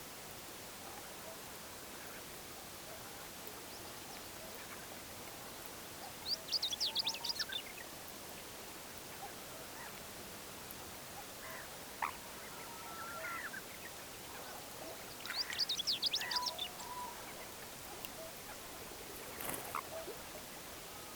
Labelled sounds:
Chestnut-eared Bunting (Emberiza fucata)
- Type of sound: song